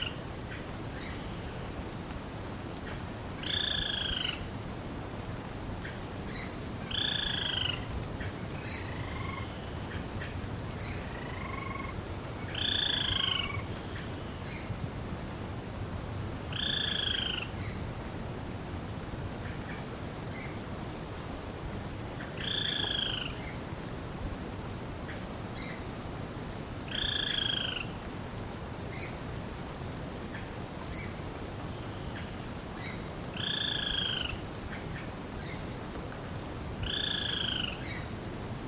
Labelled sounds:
Pale-bellied Tapaculo (Scytalopus griseicollis)
- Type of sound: trills